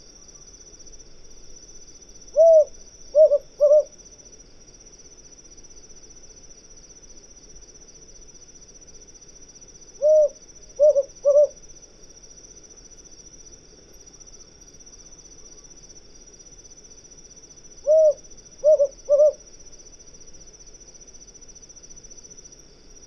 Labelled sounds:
Desert Owl (Strix hadorami)
- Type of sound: song
- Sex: male
- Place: Dhofar Governorate, Oman
- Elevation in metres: 40
- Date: 2018-11-17 23:10
- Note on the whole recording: Two birds singing spontaneously